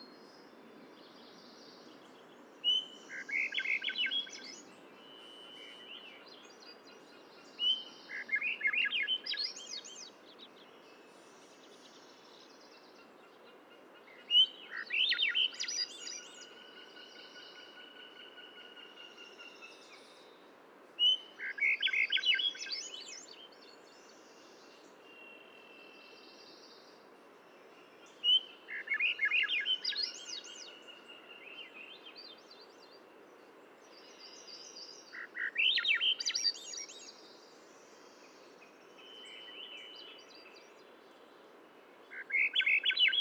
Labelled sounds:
Swainson's Thrush (Catharus ustulatus)
- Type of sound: song